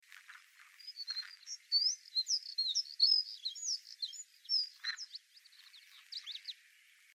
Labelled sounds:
Moussier's Redstart (Phoenicurus moussieri)
- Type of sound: song
- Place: Tafraout N'Lakhsass, Province de Tiznit, Guelmim-Oued Noun, Morocco
- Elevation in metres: 950
- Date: 2020-03-05 14:30
- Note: Singing from the top of a tree. Editing: High-pass filter, some amplification, noise reduction. Equipment: Sound captured from a video with Canon SX60 HS